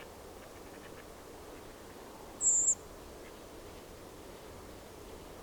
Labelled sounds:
Redwing (Turdus iliacus)
- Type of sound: flight call, nocturnal flight call
- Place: Tjele, Viborg Municipality, Central Denmark Region, Denmark
- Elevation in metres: 10
- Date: 2021-12-18 07:00